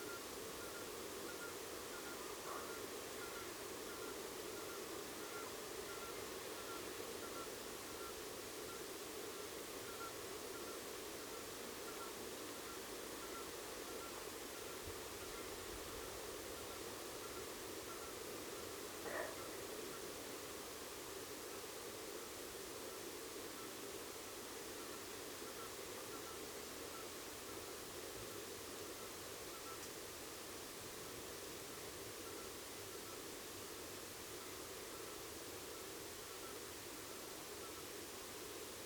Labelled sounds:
Common Scoter (Melanitta nigra)
- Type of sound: nocturnal flight call